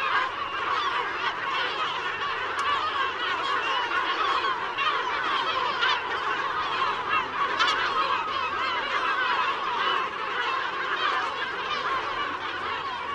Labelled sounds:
Yellow-legged Gull (Larus michahellis)
- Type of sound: call